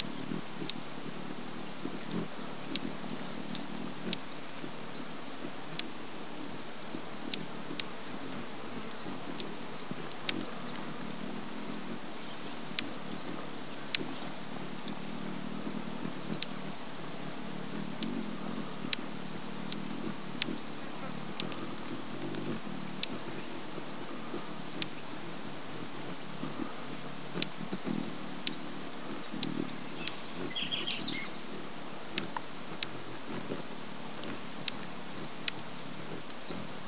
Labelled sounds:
Horned Sungem (Heliactin bilophus)
- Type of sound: song